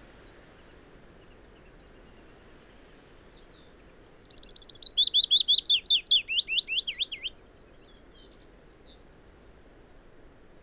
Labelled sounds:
Willow Warbler (Phylloscopus trochilus)
- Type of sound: song